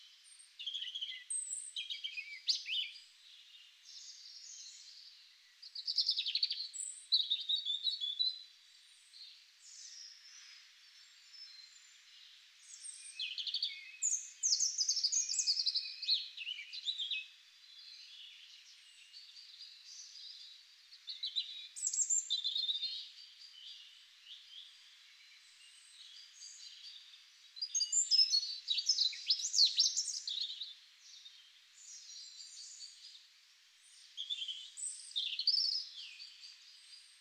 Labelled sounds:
European Robin (Erithacus rubecula)
- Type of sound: imitation, song
- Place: F44 - LA-CHAPELLE-SUR-ERDRE, center, France
- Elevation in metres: 30
- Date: 2024-01-04 08:17
- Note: mimicry eurasian blackcap and common chaffinch